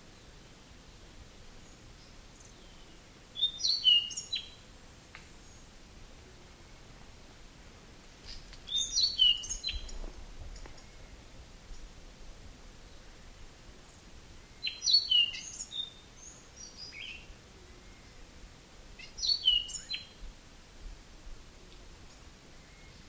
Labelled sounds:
Orange-billed Nightingale-Thrush (Catharus aurantiirostris)
- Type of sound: song